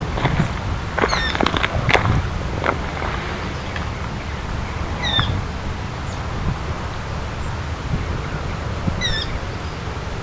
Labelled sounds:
Ruddy Woodcreeper (Dendrocincla homochroa)
- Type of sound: call
- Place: Jiménez, Lara, Venezuela
- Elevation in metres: 700
- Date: 2011-03-18 11:00